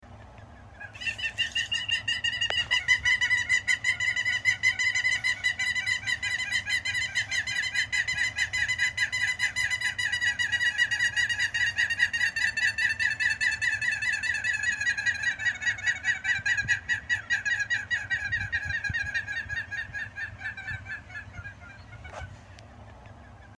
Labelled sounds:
Double-striped Thick-knee (Burhinus bistriatus)
- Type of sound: alarm call
- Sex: female, male
- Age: adult
- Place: Boa Vista, Roraima, Brazil
- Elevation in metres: 70
- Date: 2022-01-11 16:44